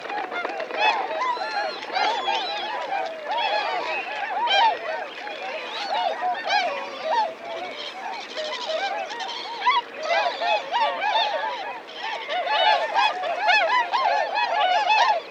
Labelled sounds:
Tundra Swan (Cygnus columbianus)
- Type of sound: call
- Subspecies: bewickii
- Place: Arrondissement de Bar-sur-Aube (near Radonvilliers), Aube, Grand Est, France
- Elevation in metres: 140
- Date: 2022-01-01 08:00